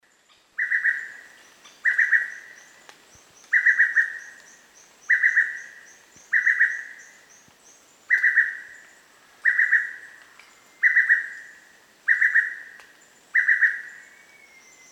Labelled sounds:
White-crowned Cuckoo (Cacomantis leucolophus)
- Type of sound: song
- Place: Varirata National Park, National Capital District, Papua New Guinea
- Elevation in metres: 780
- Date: 2008-09-24